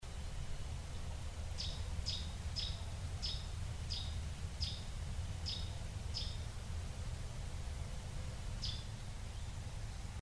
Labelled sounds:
Cetti's Warbler (Cettia cetti)
- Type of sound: song
- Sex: male
- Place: arroyo algarbe, hinojos, huelva, andalucía, Spain
- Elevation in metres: 60
- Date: 2017-10-01
- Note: grabado en un arroyo tupido de zarzas que divide un trigal en dos